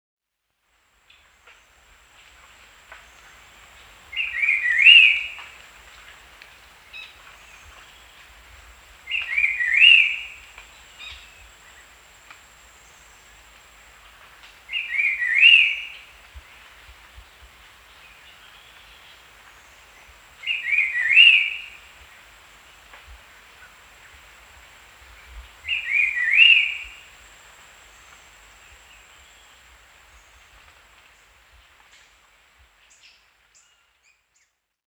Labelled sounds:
Slate-colored Grosbeak (Saltator grossus)
- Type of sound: song
- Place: Caura Forest, Venezuela
- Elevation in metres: 300